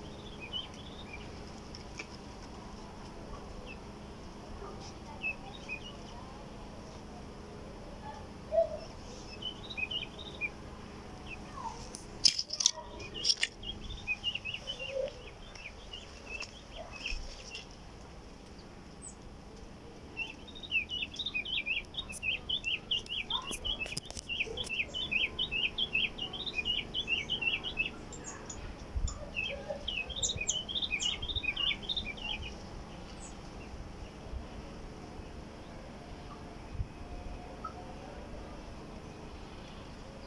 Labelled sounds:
Senegal Eremomela (Eremomela pusilla)
- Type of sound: song